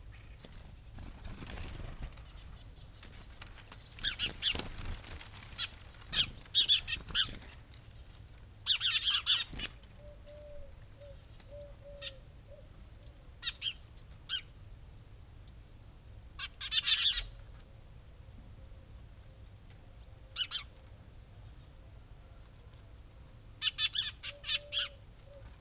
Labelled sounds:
House Sparrow (Passer domesticus)
- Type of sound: call